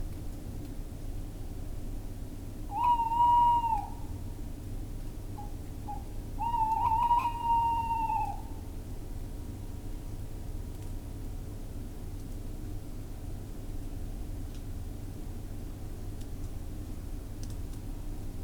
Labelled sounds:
Tawny Owl (Strix aluco)
- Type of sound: call
- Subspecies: aluco
- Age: adult
- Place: Ryedale District, (near Helperthorpe), North Yorkshire, England, United Kingdom
- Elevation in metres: 90
- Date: 2020-11-20 17:33
- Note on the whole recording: Tawny owl call ... dpa 4060s on clothes pegs clipped to bag in crook of tree to Zoom F6 ... taken from extended recording ... background noise from ... traffic ... working farm ... central heating ... rain